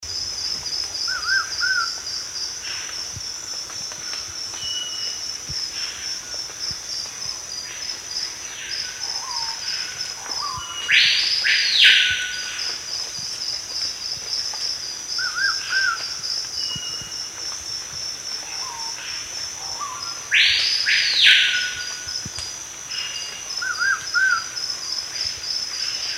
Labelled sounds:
Collared Trogon (Trogon collaris)
- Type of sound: song, strange song
- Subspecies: collaris